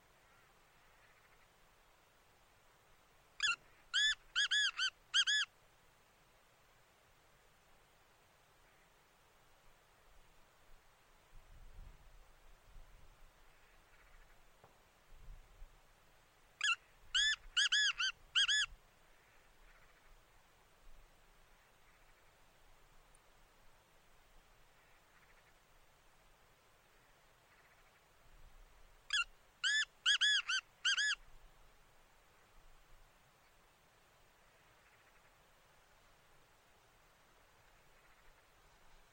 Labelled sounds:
Black Francolin (Francolinus francolinus)